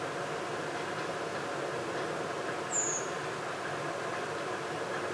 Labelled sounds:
Redwing (Turdus iliacus)
- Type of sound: nocturnal flight call, call in migration
- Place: Montpellier, Hérault, Occitanie, France
- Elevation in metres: 40
- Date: 2022-10-13 02:20